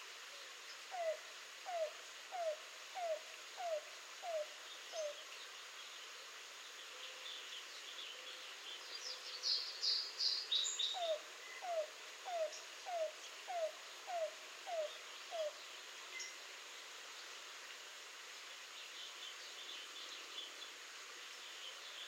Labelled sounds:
Yellow-billed Cuckoo (Coccyzus americanus)
- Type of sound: song